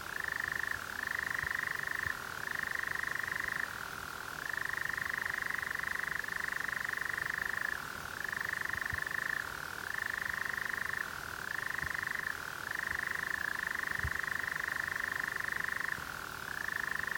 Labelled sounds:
European Nightjar (Caprimulgus europaeus)
- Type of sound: song